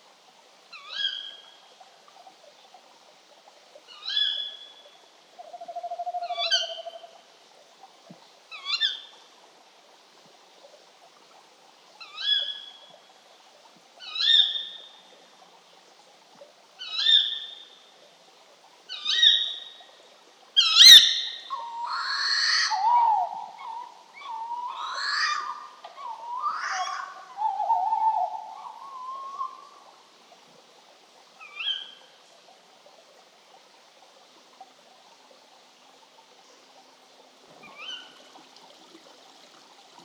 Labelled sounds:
Tawny Owl (Strix aluco)